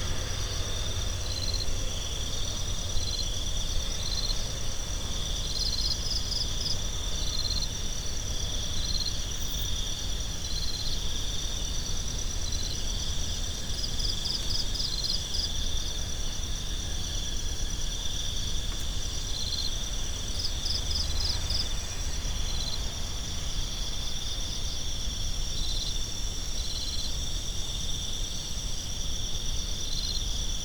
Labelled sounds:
Loxoblemmus parabolicus
- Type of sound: calling song
- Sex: male
- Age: adult
- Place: West Sumatra, Maninjau, Indonesia
- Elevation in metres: 400
- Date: 1995-03-13 21:30
- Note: Filename: 2474mani.wav; light: dark; tape no.: D30; filter: cut below 500 Hz; Garten